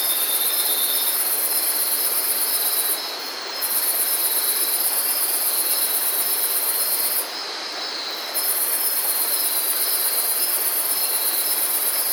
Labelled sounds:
Band-bellied Owl (Pulsatrix melanota)
- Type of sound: song